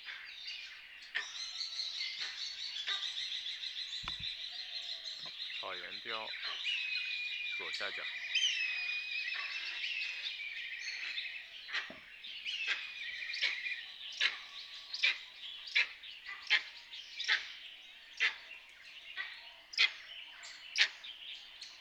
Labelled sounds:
Steppe Eagle (Aquila nipalensis)
- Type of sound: call